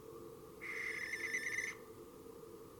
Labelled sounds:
Western Barn Owl (Tyto alba)
- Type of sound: nocturnal flight call
- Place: Ireland, Bunmahon, County Waterford
- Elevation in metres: 10
- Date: 2020-05-08 23:30